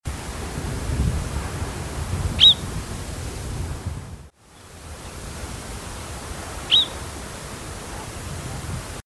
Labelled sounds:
Ornate Tinamou (Nothoprocta ornata)
- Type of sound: song
- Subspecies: rostrata
- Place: Salta: w-slope of Cerro Negro, PN Cardones, Argentina
- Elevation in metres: 3700
- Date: 2019-01-22 00:00
- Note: Ignacio Areta id